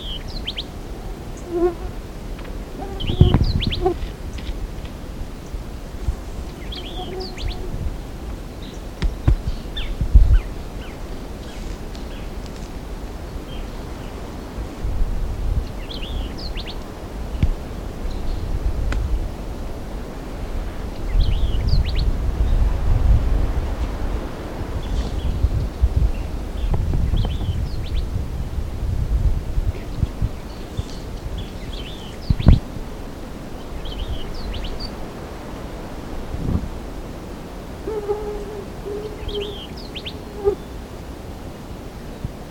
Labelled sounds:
White-eyed Vireo (Vireo griseus)
- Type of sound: song